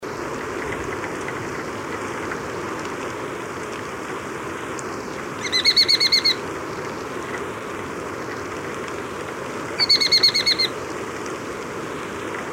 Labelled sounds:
Paramo Tapaculo (Scytalopus opacus)
- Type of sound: call
- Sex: female
- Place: Morona-Santiago: Tambo de Ashilán, upper Río Upano, Ecuador
- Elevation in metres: 3150
- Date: 1993-02-16 13:50
- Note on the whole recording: In response to playback of female advertising song of Scytalopus parkeri. Tape ref. LXVB 609-620, -632, -651